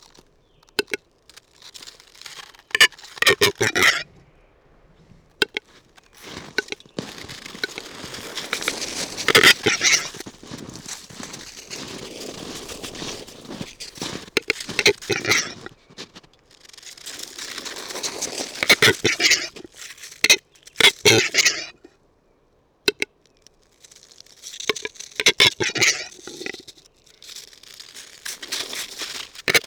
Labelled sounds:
Western Capercaillie (Tetrao urogallus)